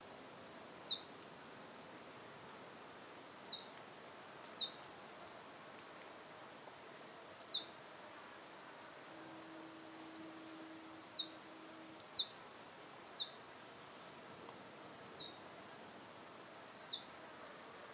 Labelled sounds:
Mountain Chiffchaff (Phylloscopus sindianus)
- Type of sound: call
- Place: Batumi, Adjara, Georgia
- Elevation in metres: 420
- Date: 2015-09-04 09:00
- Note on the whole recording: Probably "Lorenzii". Recorded at Batumi Raptor Count - Shuamta Watch point 2 Sennheizer ME66